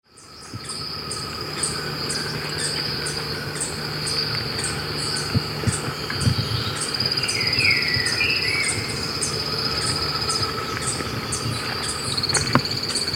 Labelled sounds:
White-tipped Sicklebill (Eutoxeres aquila)
- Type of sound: song
- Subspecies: heterurus
- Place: El Oro: Reserva Buenaventura 9 km WNW Piñas, Ecuador
- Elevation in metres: 900
- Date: 1996-12-28 09:20